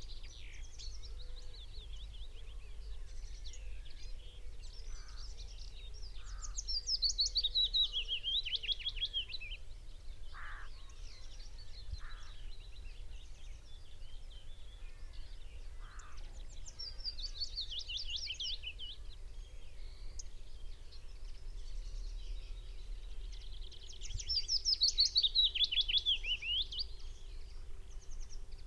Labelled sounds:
Willow Warbler (Phylloscopus trochilus)
- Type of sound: song